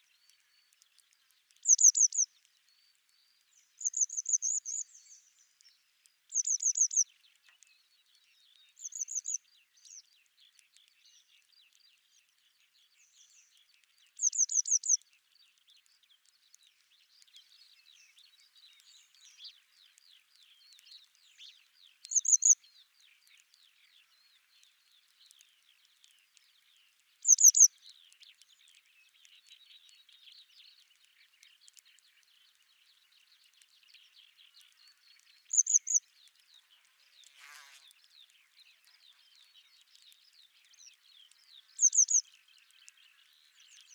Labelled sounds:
Eastern Yellow Wagtail (Motacilla tschutschensis)
- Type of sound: song
- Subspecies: macronyx
- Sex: male
- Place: Ulz Gol, Deree Nuur, Mongolia
- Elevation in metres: 650
- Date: 2005-06-25 08:30
- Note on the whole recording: In song perched atop dwarf willow. Norm, HP filt 24dB at 1500Hz